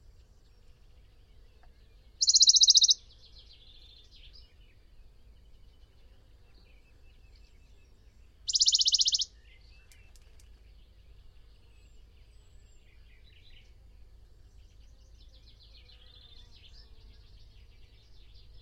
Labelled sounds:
Western Bonelli's Warbler (Phylloscopus bonelli)
- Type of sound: song